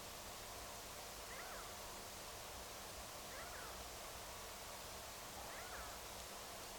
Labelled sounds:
Mediterranean Gull (Ichthyaetus melanocephalus)
- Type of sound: nocturnal flight call
- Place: Arrondissement de Poitiers (near Liniers), Vienne, Nouvelle-Aquitaine, France
- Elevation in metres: 130
- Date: 2022-03-29 02:30